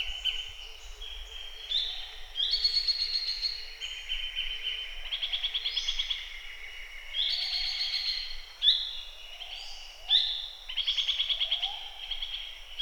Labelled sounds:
Australian Logrunner (Orthonyx temminckii)
- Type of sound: call